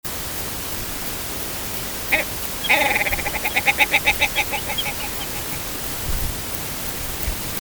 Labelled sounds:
Willow Ptarmigan (Lagopus lagopus)
- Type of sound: song
- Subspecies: scotica
- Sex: male
- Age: adult
- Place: Skaw, Whalsay, Shetland, Scotland, United Kingdom
- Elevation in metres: 30
- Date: 2021-06-03 02:39
- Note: Audiomoth recording of singing bird